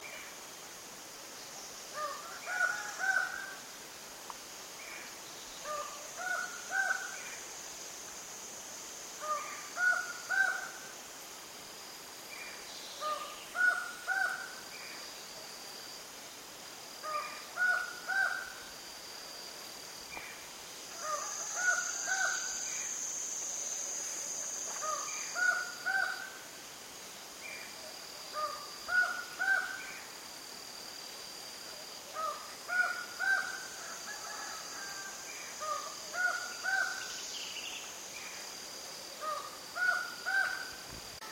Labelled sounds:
Lined Forest Falcon (Micrastur gilvicollis)
- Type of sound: song
- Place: Plataforma, San Martin, Peru
- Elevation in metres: 1600
- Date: 2014-09-02 09:15
- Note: This bird came in and slammed into the Barred Forest-Falcon and started to sing like this. The Barred Forest-Falcon flew out into the clearing and kept calling in the background. Some in the group saw the Lined FF come in but it perched out-of-view when it called. Edge of a big clearing